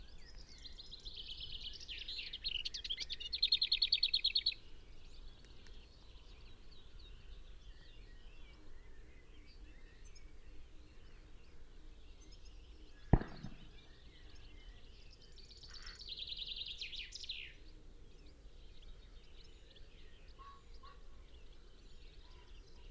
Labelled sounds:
Lesser Whitethroat (Curruca curruca)
- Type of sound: song
- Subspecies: curruca
- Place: Ryedale District, (near West Lutton), North Yorkshire, England, United Kingdom
- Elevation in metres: 100
- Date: 2019-05-01 07:04